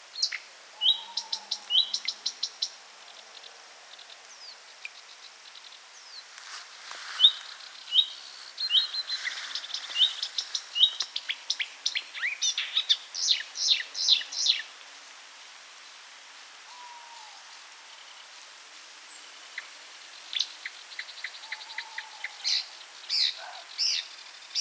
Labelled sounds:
Marsh Warbler (Acrocephalus palustris)
- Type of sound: song